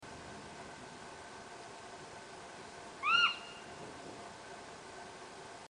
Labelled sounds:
Stygian Owl (Asio stygius)
- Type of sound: call
- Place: Germano Ullrich, Brusque, Santa Catarina, Brazil
- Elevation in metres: 40
- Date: 2010-12-14 0:35